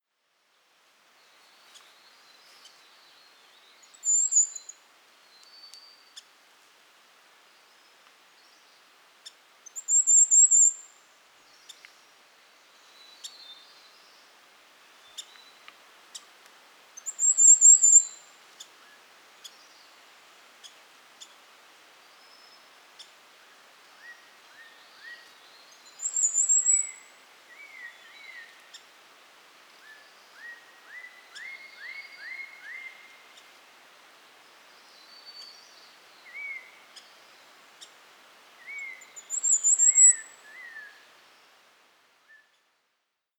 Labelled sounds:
Yellow-breasted Warbler (Phylloscopus montis)
- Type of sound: call, song
- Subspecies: montis
- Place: Mount Kinabalu power station, Sabah, Borneo, Malaysia
- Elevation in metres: 1900
- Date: 2017-12-30 07:44